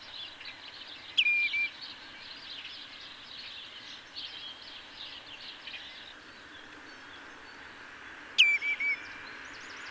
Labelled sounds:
Common Redshank (Tringa totanus)
- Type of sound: flight call
- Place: Parc ecologique Izadia (near Anglet), Pyrénées-Atlantiques, Nouvelle-Aquitaine, France
- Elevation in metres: 0
- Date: 2019-04-13 08:30